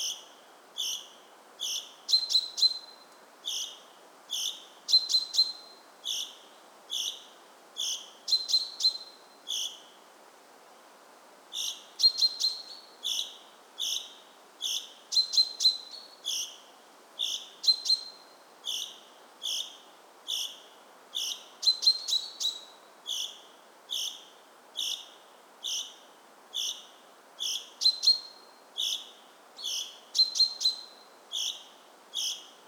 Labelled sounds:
Common Chaffinch (Fringilla coelebs)